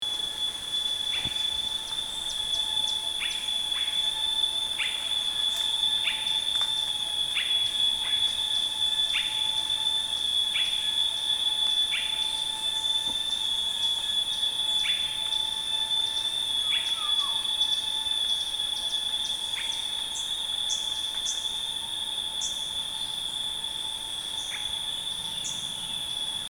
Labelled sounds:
Black-bibbed Cicadabird (Edolisoma mindanense)
- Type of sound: call
- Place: Mindanao; Zamboanga, Cabo Negro, Philippines
- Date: 2009-12-10
- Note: Previously published on AVoCet as AV8078. Certainty: slightly less than 100%. ID determined by: seen, but not seen calling; probably this species, according to narration; no reference material. GPS: estimate